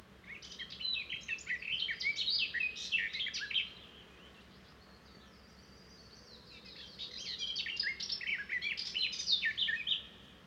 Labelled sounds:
Garden Warbler (Sylvia borin)
- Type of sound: song
- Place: Lörudden, Sundsvall, Västernorrlands län, Sweden
- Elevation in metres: 10
- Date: 2021-06-19 07:30
- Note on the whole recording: slight high-pass filter